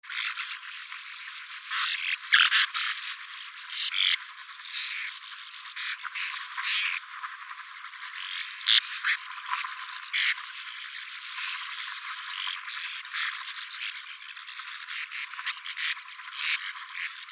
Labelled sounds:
Pale Martin (Riparia diluta)
- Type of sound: alarm call, call, flight call, song
- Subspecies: diluta
- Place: Alat District, Bukhara Province, Uzbekistan
- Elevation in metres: 190
- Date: 2014-05-09 13:30